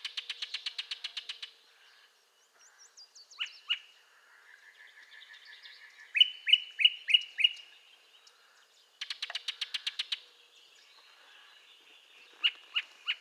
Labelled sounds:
Yellow-breasted Chat (Icteria virens)
- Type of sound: song